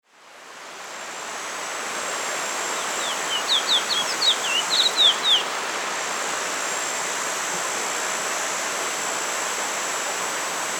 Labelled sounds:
Chestnut-bellied Seed Finch (Sporophila angolensis)
- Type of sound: song by a male
- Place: Paraitepui, Bolivar, Venezuela
- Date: 2010-11-29